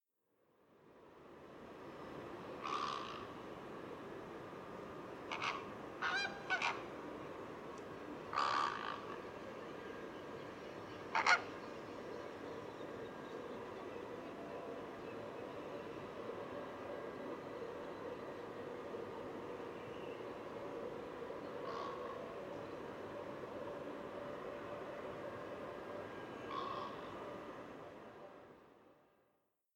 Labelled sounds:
Greater Flamingo (Phoenicopterus roseus)
- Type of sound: nocturnal flight call
- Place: El Prat de Llobregat (Barcelona), Catalunya, Spain
- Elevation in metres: 0
- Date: 2020-04-15 03:59